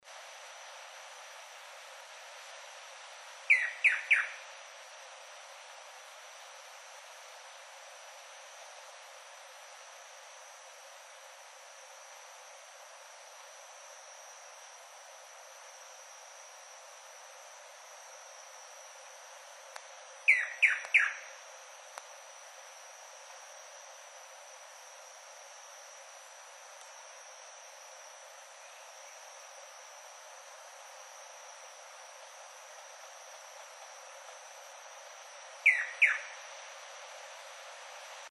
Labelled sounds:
Blue-backed Manakin (Chiroxiphia pareola)
- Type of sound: call
- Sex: male
- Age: adult
- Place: Fazenda Bananeiras, Estação Ecológica de Murici, State of Alagoas, Brazil
- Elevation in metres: 550
- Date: 2010-09-11 09:30